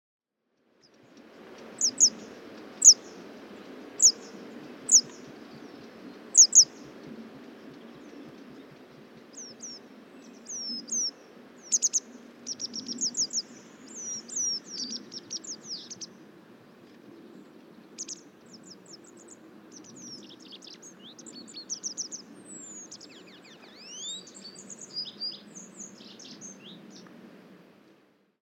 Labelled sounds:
Grey Wagtail (Motacilla cinerea)
- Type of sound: call
- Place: Dunhill Upper, Waterford, County Waterford, Ireland
- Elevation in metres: 20
- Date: 2022-05-11 11:30